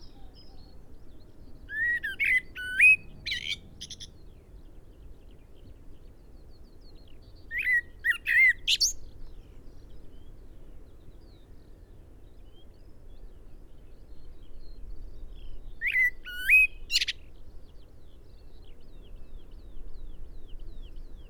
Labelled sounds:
Common Blackbird (Turdus merula)
- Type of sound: song